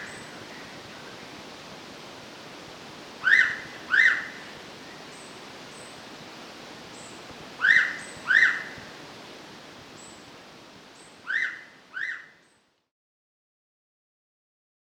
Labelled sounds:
Hooded Pitta (Pitta sordida)
- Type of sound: song